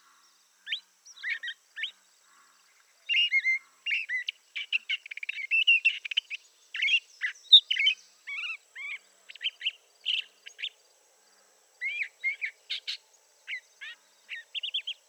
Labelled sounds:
Crissal Thrasher (Toxostoma crissale)